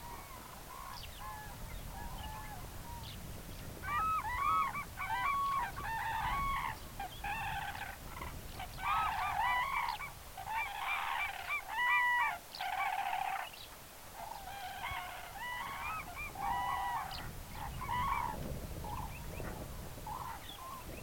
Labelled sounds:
Common Crane (Grus grus)
- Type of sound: call
- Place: Luna, Kutch, Gujarat, India
- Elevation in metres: 0
- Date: 2012-02-18 10:00